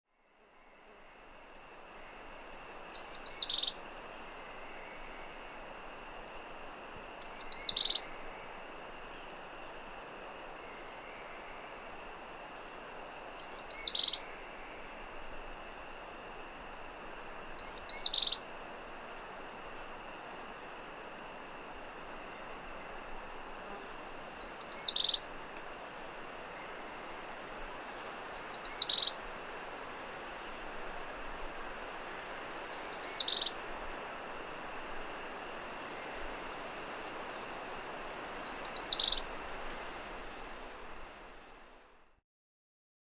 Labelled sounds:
White-browed Fulvetta (Fulvetta vinipectus)
- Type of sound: song
- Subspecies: valentinae
- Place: Mount Fansipan, Vietnam
- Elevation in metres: 2800